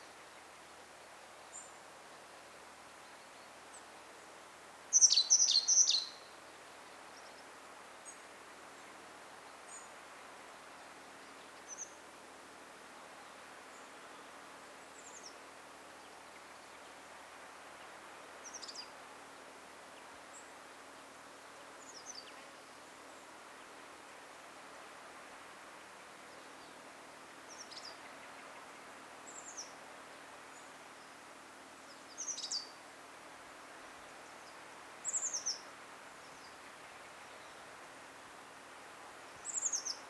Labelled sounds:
African Blue Tit (Cyanistes teneriffae)